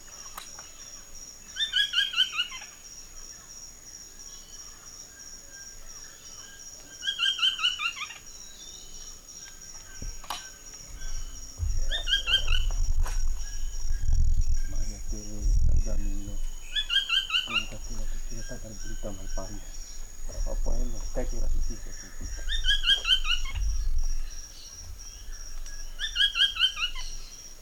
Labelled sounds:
Buff-throated Foliage-gleaner (Automolus ochrolaemus)